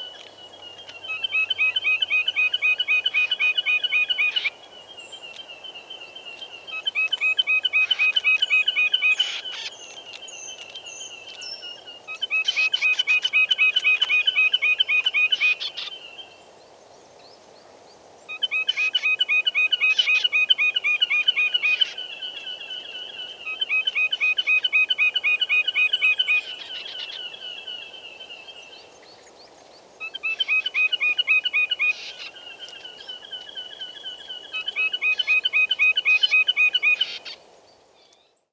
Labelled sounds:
Krüper's Nuthatch (Sitta krueperi)
- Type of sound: song